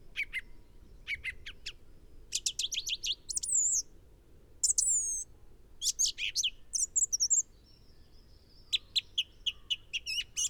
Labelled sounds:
Song Thrush (Turdus philomelos)
- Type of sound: song